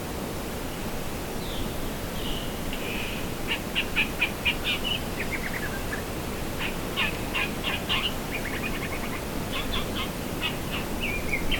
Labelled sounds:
Cook Reed Warbler (Acrocephalus kerearako)
- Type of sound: song